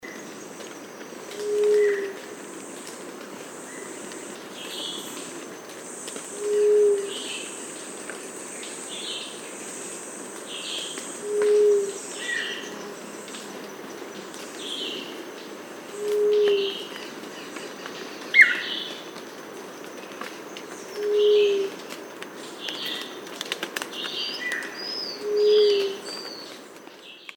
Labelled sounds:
Grey-fronted Dove (Leptotila rufaxilla)
- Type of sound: song
- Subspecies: reichenbachii
- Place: Reserva Ecológica de Guapiaçu, RJ, Brazil
- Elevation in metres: 150
- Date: 2006-11-03 11:00
- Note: Humid secondary forest